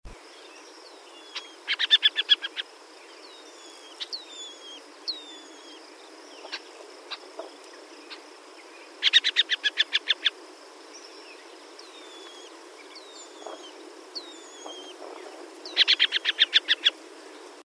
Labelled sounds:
Northern Harrier (Circus hudsonius)
- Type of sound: call
- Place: Clarion, PA, United States
- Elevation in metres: 500
- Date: 2009-05-30